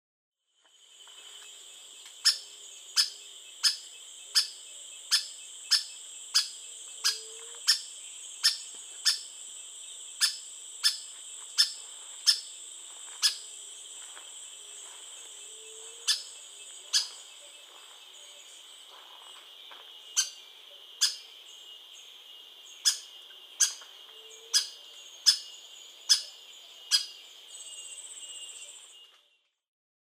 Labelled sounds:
Streaked Flycatcher (Myiodynastes maculatus)
- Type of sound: call
- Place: Reserva Natural Gaia, Ibagué, Tolima, Colombia
- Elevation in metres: 1400
- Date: 2017-06-06 15:33